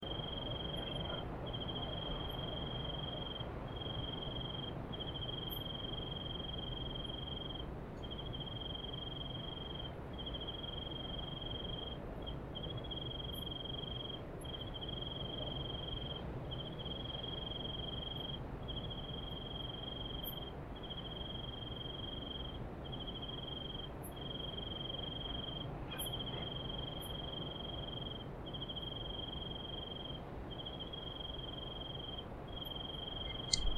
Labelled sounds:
Black Field Cricket (Teleogryllus commodus)
- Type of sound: calling song
- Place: Granity, Buller District, West Coast, New Zealand
- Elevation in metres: 10
- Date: 2023-03-14 21:30
- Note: Same as XC785857 with ocean background filtered out Better resolution of Chirp - Call segments